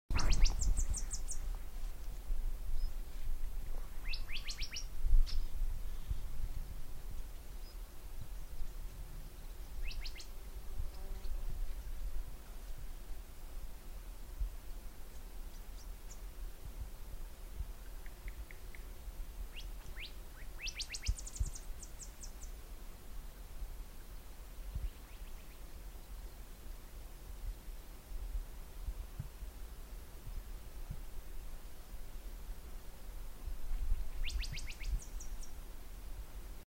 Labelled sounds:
Tit-like Dacnis (Xenodacnis parina)
- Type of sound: song
- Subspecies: bella
- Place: upper reaches of Rio Huabayacu valley, Peru
- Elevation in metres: 3000